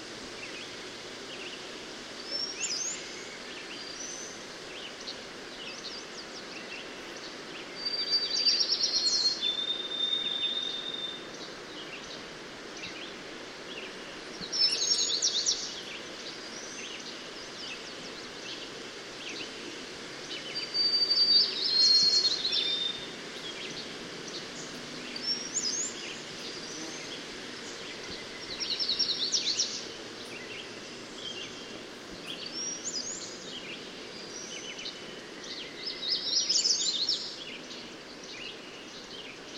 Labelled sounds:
White-throated Sparrow (Zonotrichia albicollis)
- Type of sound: song